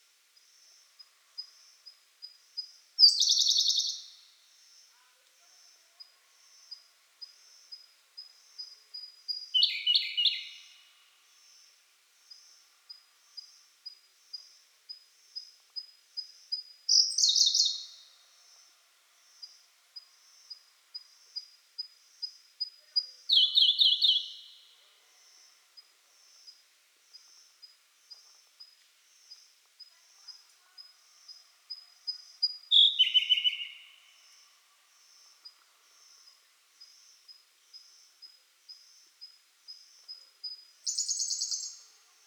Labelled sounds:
Siberian Blue Robin (Larvivora cyane)
- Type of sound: song